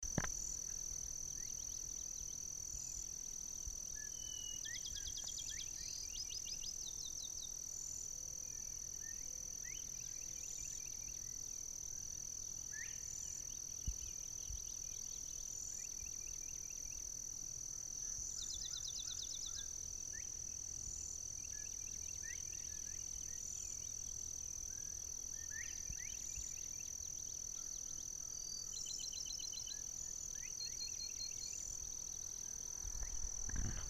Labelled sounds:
Bachman's Sparrow (Peucaea aestivalis)
- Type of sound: song
- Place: Glenmore BBS Route Stop 02, Clinch County, Georgia, United States
- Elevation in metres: 60
- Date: 2016-06-22 06:00